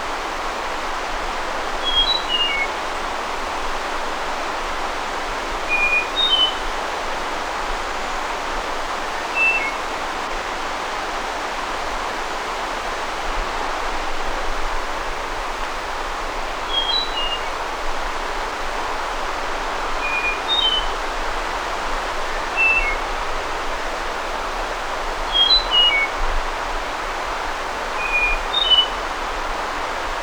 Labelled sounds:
Speckled Nightingale-Thrush (Catharus maculatus)
- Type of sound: song